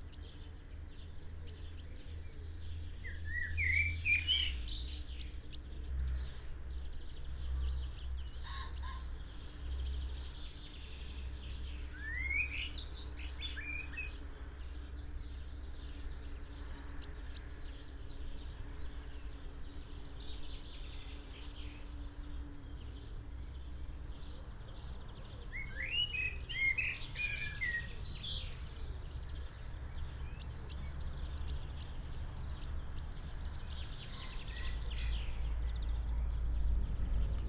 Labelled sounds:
Coal Tit (Periparus ater)
- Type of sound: call